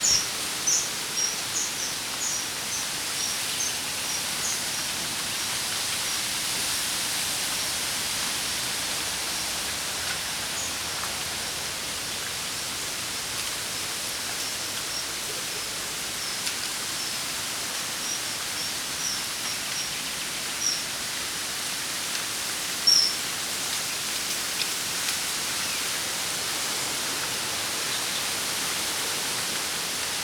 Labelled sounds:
Common Kingfisher (Alcedo atthis)
- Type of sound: flight call
- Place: Santiago (near Tavira), Tavira, Faro, Portugal
- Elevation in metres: 10
- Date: 2019-04-04 19:45